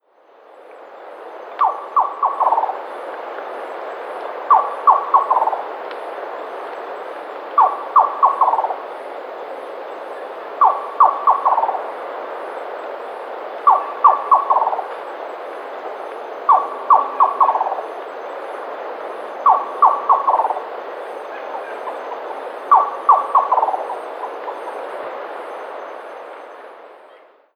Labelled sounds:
Sulawesi Nightjar (Caprimulgus celebensis)
- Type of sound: song
- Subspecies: celebensis
- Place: Sulawesi: Tangkoko lowlands, Indonesia
- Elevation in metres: 20
- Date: 2023-07-25 18:49